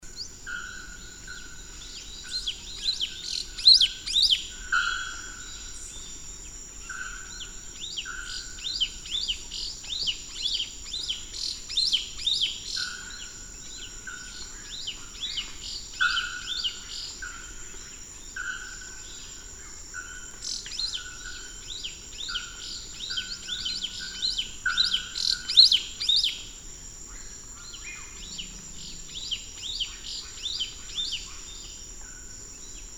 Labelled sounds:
Yellow-green Grosbeak (Caryothraustes canadensis)
- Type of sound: song
- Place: Camamu, BA. Near Orojó, Brazil
- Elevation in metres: 160
- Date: 2001-11-04 06:15
- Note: humid forest- same birds as in XC216725, further away